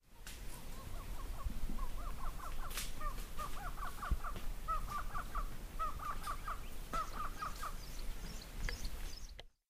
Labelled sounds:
Arabian Partridge (Alectoris melanocephala)
- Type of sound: call
- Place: Ayn Hamran, Dhofar, Oman
- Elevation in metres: 90
- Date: 2014-12-05 09:30
- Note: Calling from up slope and out of sight; unfortunately not close